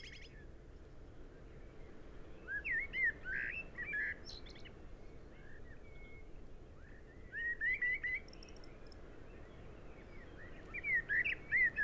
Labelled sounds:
Common Blackbird (Turdus merula)
- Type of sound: song